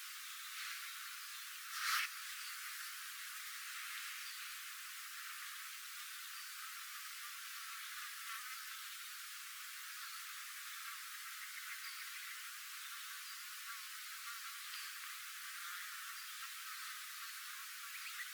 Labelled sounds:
Curve-billed Thrasher (Toxostoma curvirostre)
- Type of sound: song